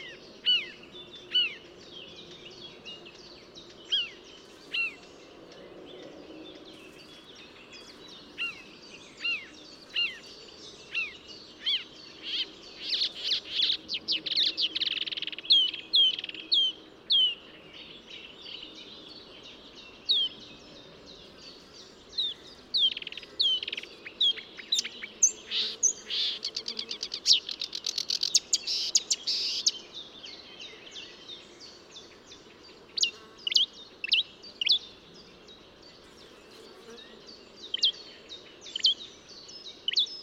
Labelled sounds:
Marsh Warbler (Acrocephalus palustris)
- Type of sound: song